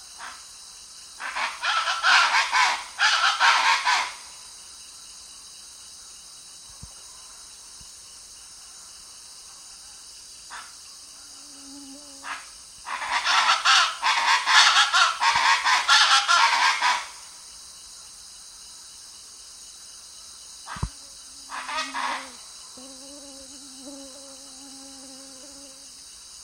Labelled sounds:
Chaco Chachalaca (Ortalis canicollis)